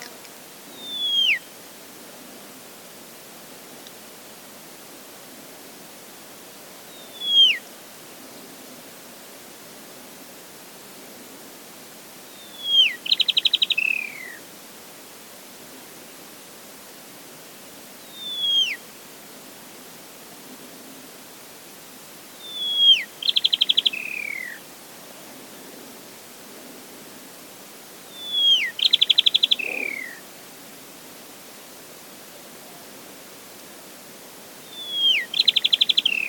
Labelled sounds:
African Rock Pipit (Anthus crenatus)
- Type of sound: song